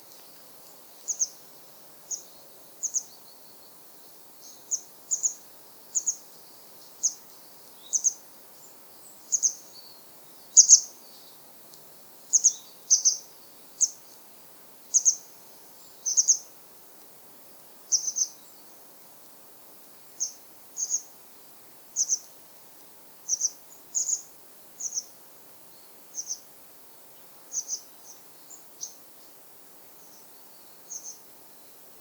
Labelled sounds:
Grey Wagtail (Motacilla cinerea)
- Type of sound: flight call
- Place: Arnhem, Arnhem, Gelderland, Netherlands
- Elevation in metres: 10
- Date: 2019-10-14 07:42
- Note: two birds